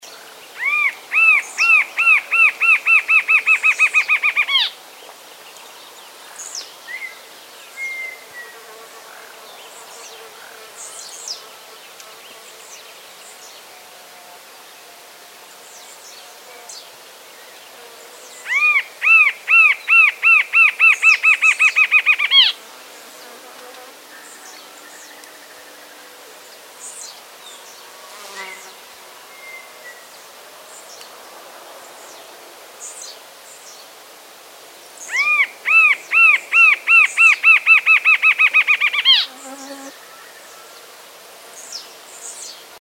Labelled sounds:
Rufous-winged Antshrike (Thamnophilus torquatus)
- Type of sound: song
- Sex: male
- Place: Chapada dos Guimarães, north of Cuiabá, MT, Brazil
- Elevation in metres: 720
- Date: 2006-02-12 07:40